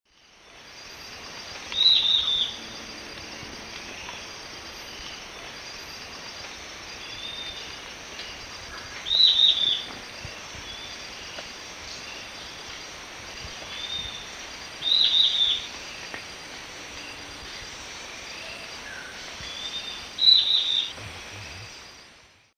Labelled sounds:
Euler's Flycatcher (Lathrotriccus euleri)
- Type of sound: call, song, song or call
- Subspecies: bolivianus
- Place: Napo: km 5 Loreto road, Ecuador
- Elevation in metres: 1250